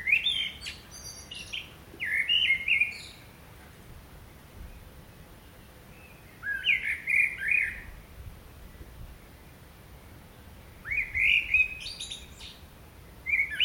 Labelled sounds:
Common Blackbird (Turdus merula)
- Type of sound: song